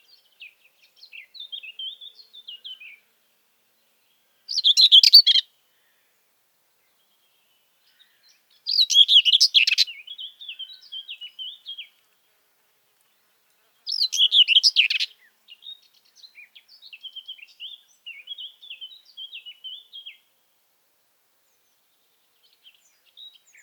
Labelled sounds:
Common Whitethroat (Curruca communis)
- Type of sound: song